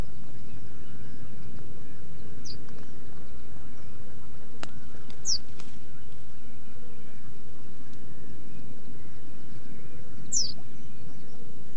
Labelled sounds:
Common Reed Bunting (Emberiza schoeniclus)
- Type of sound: flight call
- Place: Carne, Wexford, County Wexford, Ireland
- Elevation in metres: 0
- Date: 2022-07-27 07:00